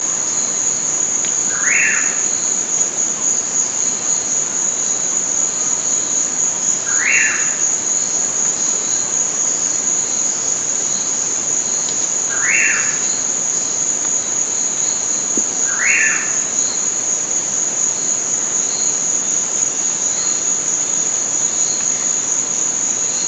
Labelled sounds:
Pauraque (Nyctidromus albicollis)
- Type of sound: song
- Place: Puerto Salgar, Cundinamarca, Colombia
- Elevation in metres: 240
- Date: 2015-07-23 06:00